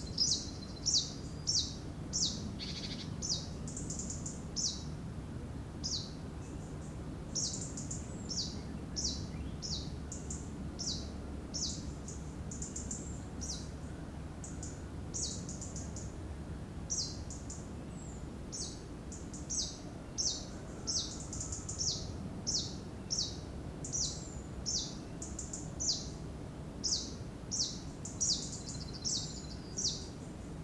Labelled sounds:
Greenish Warbler (Phylloscopus trochiloides)
- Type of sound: call